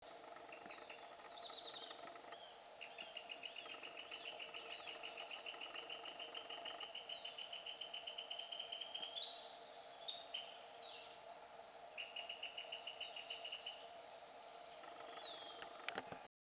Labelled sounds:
Scale-crested Pygmy Tyrant (Lophotriccus pileatus)
- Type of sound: song
- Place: Libano, Tolima, Colombia
- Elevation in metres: 1400
- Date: 2014-10-03 09:00
- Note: Individuo vocalizando sobre la parte alta de un bosque Andino. Individual vocalizing on top of a Andean forest